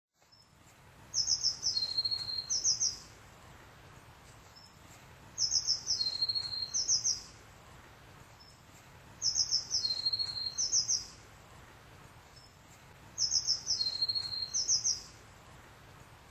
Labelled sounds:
Eurasian Blue Tit (Cyanistes caeruleus)
- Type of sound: aberrant, song
- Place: Le Crès, France
- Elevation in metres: 35
- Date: 2020-03-28 09:42